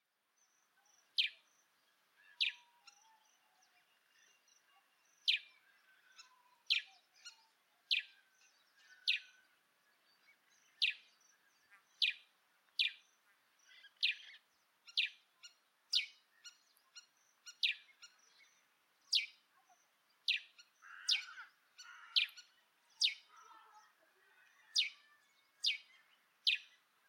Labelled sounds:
Northern Grey-headed Sparrow (Passer griseus)
- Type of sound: song
- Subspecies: griseus
- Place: Langue de Barbarie NP, Saint-Louis, Senegal
- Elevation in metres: 0
- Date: 2016-09-12 08:30
- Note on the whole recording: Single bird (presumed male) singing